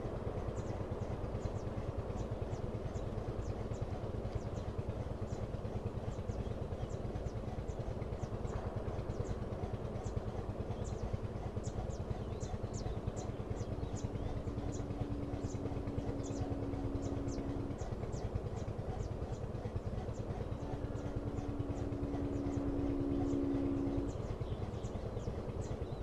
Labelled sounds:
Common Buttonquail (Turnix sylvaticus)
- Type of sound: song